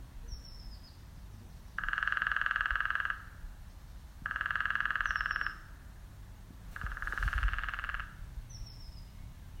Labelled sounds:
Lesser Spotted Woodpecker (Dryobates minor)
- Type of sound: drumming
- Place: Silkeborg, Silkeborg Municipality, Central Denmark Region, Denmark
- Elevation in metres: 20
- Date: 2024-03-21 12:48